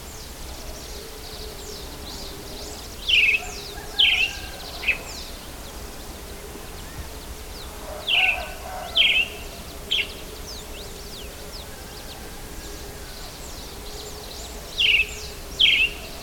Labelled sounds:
Creamy-bellied Thrush (Turdus amaurochalinus)
- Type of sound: song